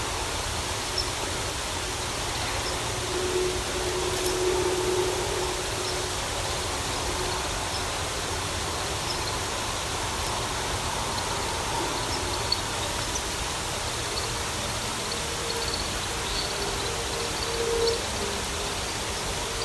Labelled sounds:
American Woodcock (Scolopax minor)